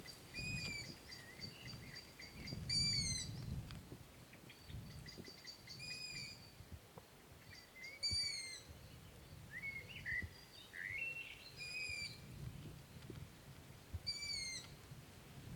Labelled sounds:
Long-eared Owl (Asio otus)
- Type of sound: begging call
- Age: juvenile
- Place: Arrondissement de Cholet (near Beaupréau-en-Mauges), Maine-et-Loire, Pays de la Loire, France
- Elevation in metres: 100
- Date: 2022-06-07 21:57